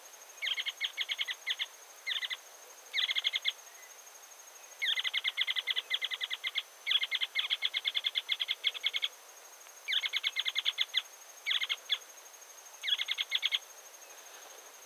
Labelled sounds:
Rusty-backed Antwren (Formicivora rufa)
- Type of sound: call
- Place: South of Palermo, Bolivia
- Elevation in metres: 190
- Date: 2021-05-09 8:25
- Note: Dante Buzetti confirmed the identity this species